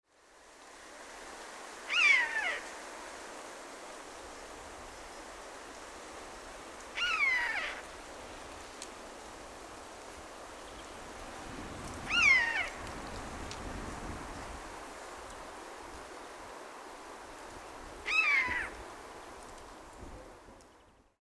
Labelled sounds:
Eurasian Jay (Garrulus glandarius)
- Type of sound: call
- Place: Agnietenberg, Zwolle, Overijssel, Netherlands
- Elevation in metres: 5
- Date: 2013-11-24 11:20
- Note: Imitation of buzzard-call